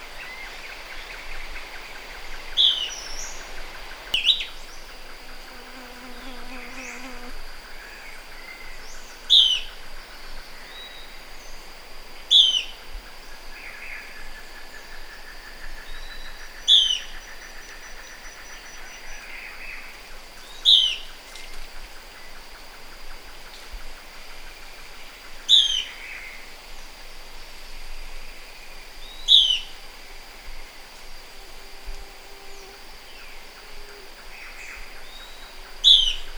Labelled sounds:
Euler's Flycatcher (Lathrotriccus euleri)
- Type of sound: canto